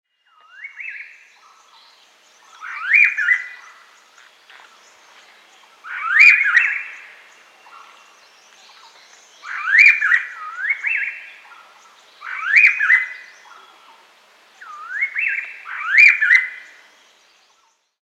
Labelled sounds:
Silver-eared Laughingthrush (Trochalopteron melanostigma)
- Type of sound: call
- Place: Doi Inthanon, Thailand
- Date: 1999-03-02